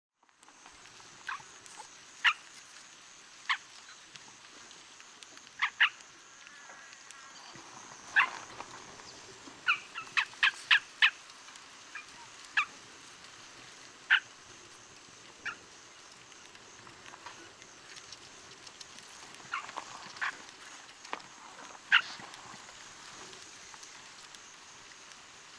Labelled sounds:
Northern Carmine Bee-eater (Merops nubicus)
- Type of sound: call